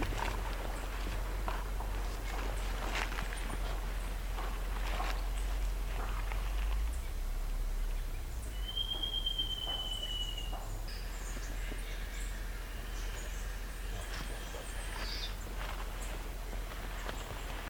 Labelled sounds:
Slaty-crowned Antpitta (Grallaricula nana)
- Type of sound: song